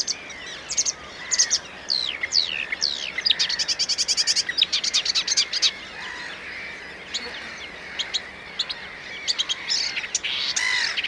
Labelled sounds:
Marsh Warbler (Acrocephalus palustris)
- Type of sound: song